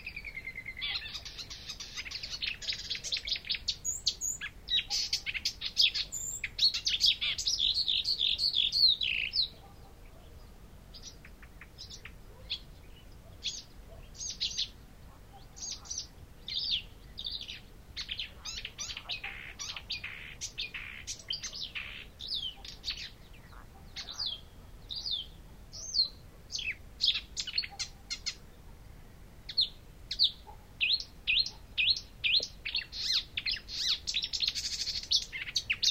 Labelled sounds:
Marsh Warbler (Acrocephalus palustris)
- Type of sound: song